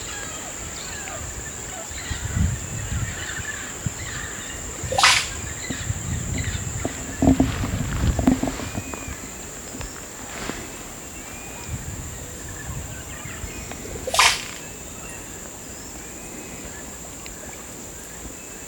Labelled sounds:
Chestnut-headed Oropendola (Psarocolius wagleri)
- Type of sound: call
- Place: El Salto road, Darién Province, Panama
- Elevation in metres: 30
- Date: 2022-02-28 17:41